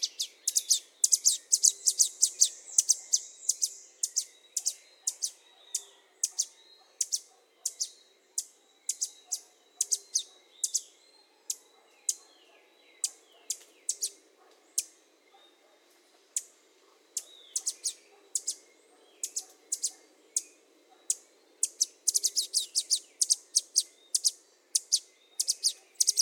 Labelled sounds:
St. Lucia Warbler (Setophaga delicata)
- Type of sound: begging call